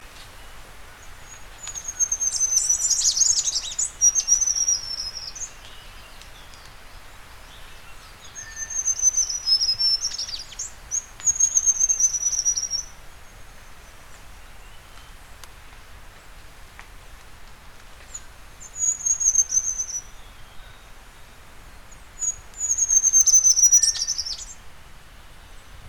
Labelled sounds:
Bluish Flowerpiercer (Diglossa caerulescens)
- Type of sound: song
- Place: Huacamayos ridge, Napo, Ecuador
- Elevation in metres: 2000
- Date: 2006-02-13 08:00
- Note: ID certainty 100%. (Archiv. tape 191 side A track 49 seq. A)